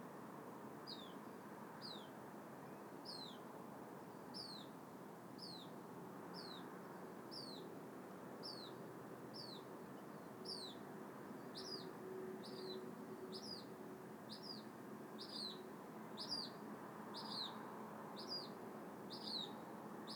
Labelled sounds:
Black Phoebe (Sayornis nigricans)